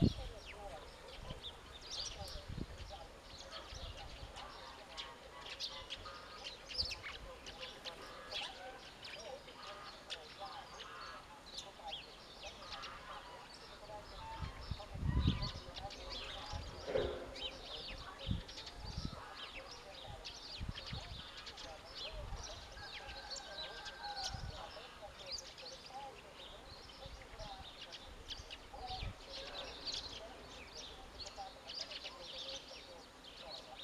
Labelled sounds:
Eurasian Tree Sparrow (Passer montanus)